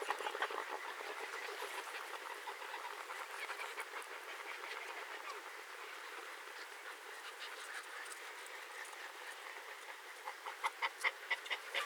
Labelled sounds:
Antarctic Petrel (Thalassoica antarctica)